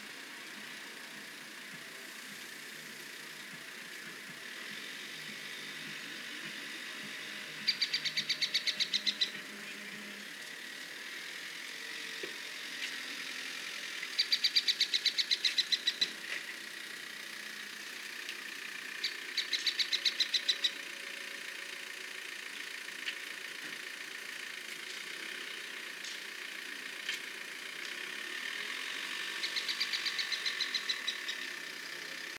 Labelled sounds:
Middle Spotted Woodpecker (Dendrocoptes medius)